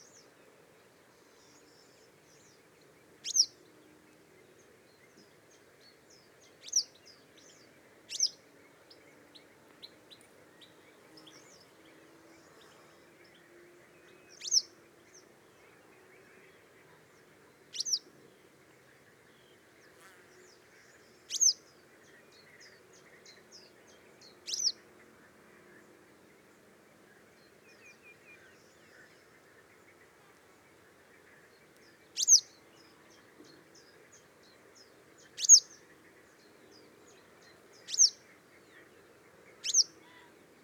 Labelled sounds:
Western Yellow Wagtail (Motacilla flava)
- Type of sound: call